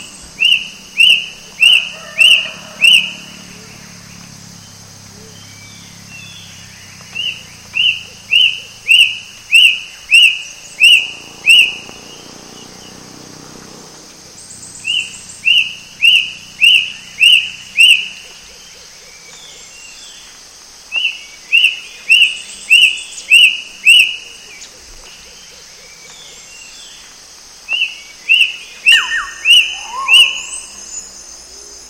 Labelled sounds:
Rusty-breasted Cuckoo (Cacomantis sepulcralis)
- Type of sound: song
- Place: Tapakolintang, Sulawesi (near Kotamobagu/Dumoge Bone), Indonesia
- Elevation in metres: 200
- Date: 2014-09-15 09:00